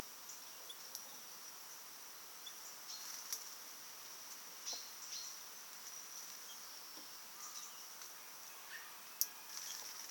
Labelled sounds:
Eurasian Bullfinch (Pyrrhula pyrrhula)
- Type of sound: call, flight call
- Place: Armorique Natural Regional Park (near Ouessant), Finistère, Bretagne, France
- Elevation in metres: 30
- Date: 2021-11-11 08:00